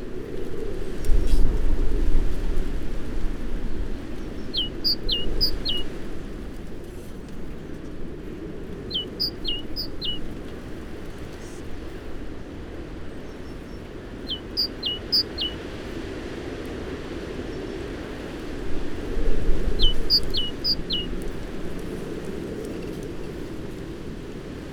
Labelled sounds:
Great Tit (Parus major)
- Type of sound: call